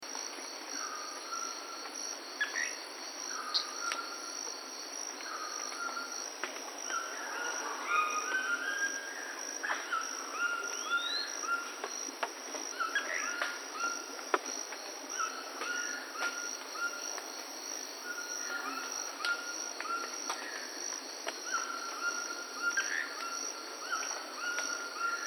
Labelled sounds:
Snow-capped Manakin (Lepidothrix nattereri)
- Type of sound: call, song
- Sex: male
- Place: Floresta Estadual Rio Preto-Jacundá, Machadinho d'Oeste, Rondônia, Brazil
- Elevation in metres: 80
- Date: 2014-02-01 08:00